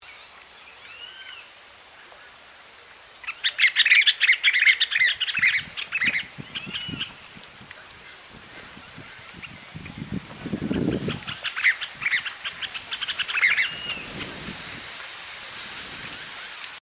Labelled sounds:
Masked Water Tyrant (Fluvicola nengeta)
- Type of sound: song
- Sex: female, male
- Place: Reserva Ecológica de Guapi Açu (REGUA), RJ, Brazil
- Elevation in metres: 30
- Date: 2017-11-04 15:30
- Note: Pair display song, about 30ft away on border of wetland